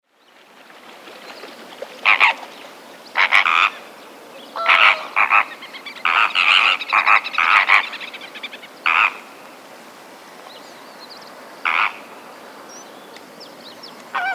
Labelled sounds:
Greater Flamingo (Phoenicopterus roseus)
- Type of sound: call
- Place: Langebaan Country Estate, Western Cape, South Africa
- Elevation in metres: 10
- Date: 2017-10-02 09:00
- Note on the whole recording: Most interesting is the odd "forlorn" call at the end of the clip, given by one of the birds before it took flight